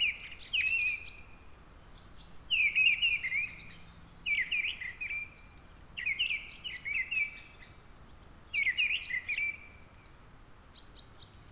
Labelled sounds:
Mistle Thrush (Turdus viscivorus)
- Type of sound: song